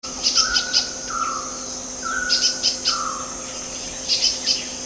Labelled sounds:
Bornean Spiderhunter (Arachnothera everetti)
- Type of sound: song
- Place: Borneo Rainforest Lodge, Danum Valley, Sabah, Borneo, Malaysia
- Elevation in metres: 200
- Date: 2009-08-09